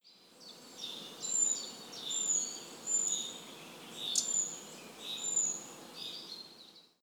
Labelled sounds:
Eurasian Treecreeper (Certhia familiaris)
- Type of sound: call
- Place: Bois des Fanges, Saint-Louis-et-Parahou, Aude, Occitanie, France
- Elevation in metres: 950
- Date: 2020-06-28 08:20
- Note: Stereo recording. Mics and recorder left unattended for 22 hours